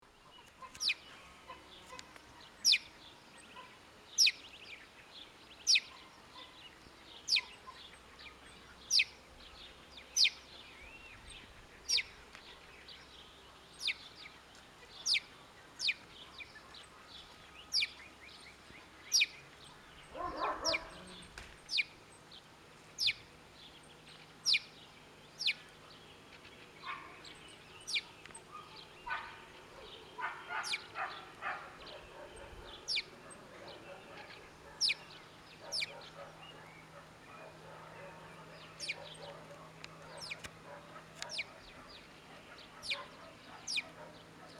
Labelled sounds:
House Sparrow (Passer domesticus)
- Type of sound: call
- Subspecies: domesticus
- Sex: male
- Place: Toky, Pidvolochys'kyi district, Ternopil's'ka oblast, Ukraine
- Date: 2017-03-25 18:46
- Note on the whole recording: Male sparrow calls and eats plum tree